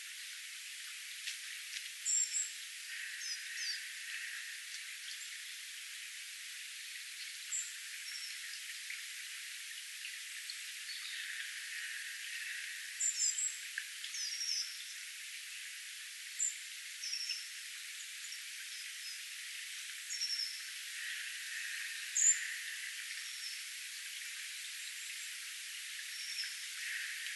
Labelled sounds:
Coal Tit (Periparus ater)
- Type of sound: call